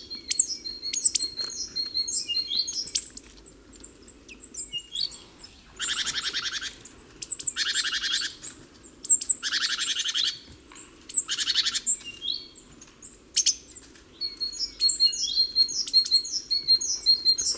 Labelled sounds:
Great Tit (Parus major)
- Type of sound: lekking/play